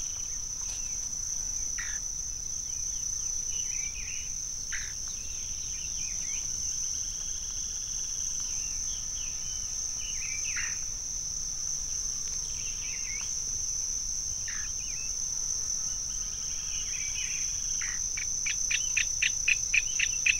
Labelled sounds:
Russet-crowned Crake (Rufirallus viridis)
- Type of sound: call